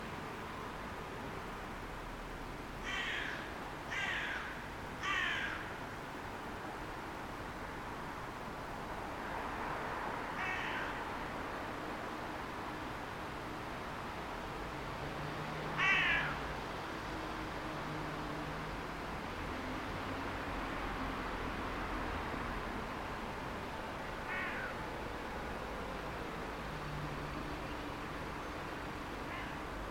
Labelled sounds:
Carrion Crow (Corvus corone)
- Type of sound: nocturnal flight call
- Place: Great Britain (near London), Greater London, England, United Kingdom
- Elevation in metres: 70
- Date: 2020-11-26 18:00